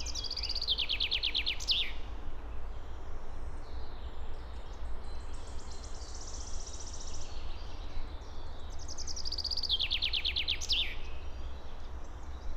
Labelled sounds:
Common Chaffinch (Fringilla coelebs)